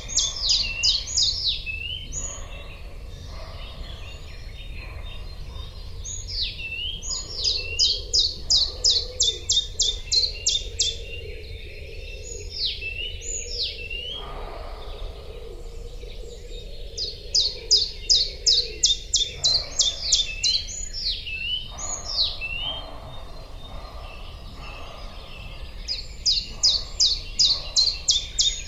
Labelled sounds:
Common Chiffchaff (Phylloscopus collybita)
- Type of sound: song